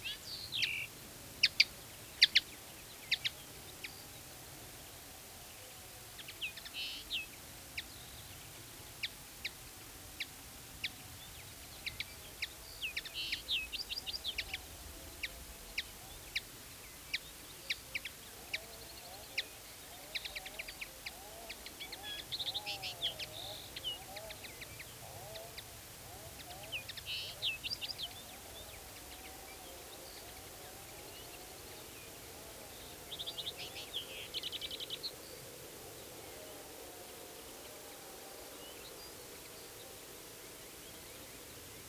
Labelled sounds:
Common Linnet (Linaria cannabina)
- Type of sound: song